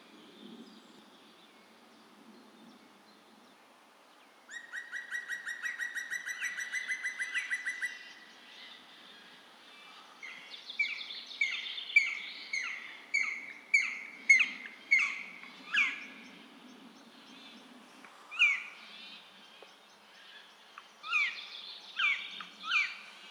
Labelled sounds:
Black Woodpecker (Dryocopus martius)
- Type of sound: song